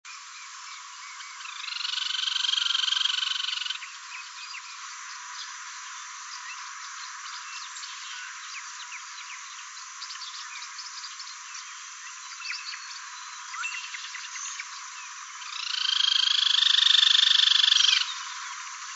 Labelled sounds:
Scarlet-backed Woodpecker (Veniliornis callonotus)
- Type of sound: call
- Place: Churute Reserva, Guayas, Ecuador
- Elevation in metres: 20
- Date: 1990-07-14